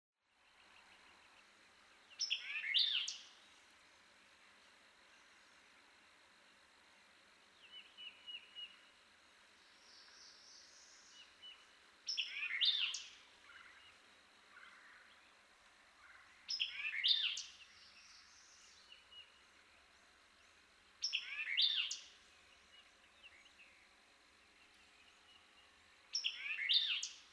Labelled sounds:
White-eyed Vireo (Vireo griseus)
- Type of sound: song
- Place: Tosohatchee Wildlife Management Area, Orange County, Florida, United States
- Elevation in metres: 10
- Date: 2014-04-01 08:33